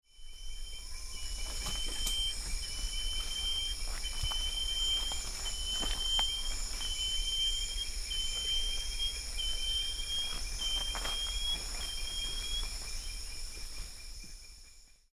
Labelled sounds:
Banded Antbird (Dichrozona cincta)
- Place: Peru explornapo lodge, Loreto, Peru
- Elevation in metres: 100
- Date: 2008-09-21 09:30